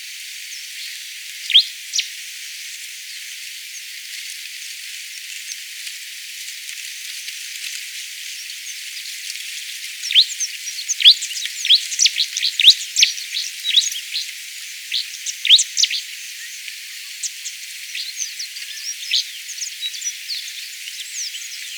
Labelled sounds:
Singing Cisticola (Cisticola cantans)
- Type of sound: song